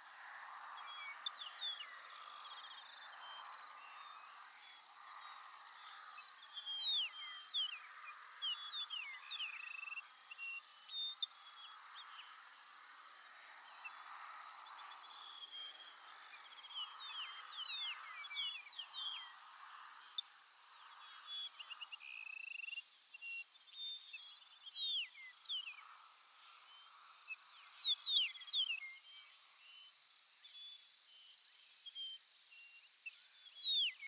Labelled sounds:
Grasshopper Sparrow (Ammodramus savannarum)
- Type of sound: song